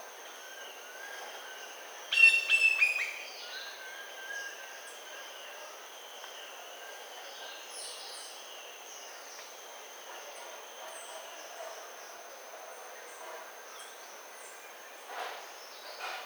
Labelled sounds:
Cinnamon Woodpecker (Celeus loricatus)
- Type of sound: song
- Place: Canopy Tower, Panama
- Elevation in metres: 220
- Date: 2022-11-25 08:00